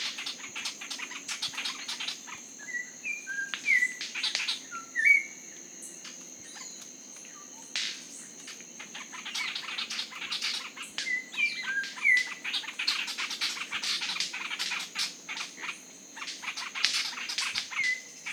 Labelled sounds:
Sooty Ant Tanager (Habia gutturalis)
- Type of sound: song
- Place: Rio Claro reserve, San Francisco, Antioquia, Colombia
- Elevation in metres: 320
- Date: 2018-07-14 10:00